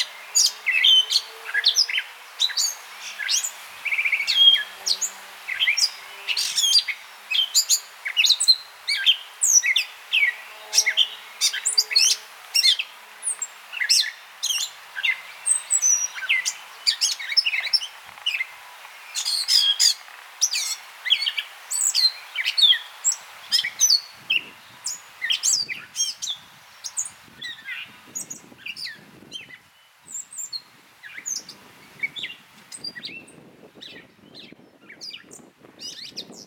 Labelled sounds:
Grey Catbird (Dumetella carolinensis)
- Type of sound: song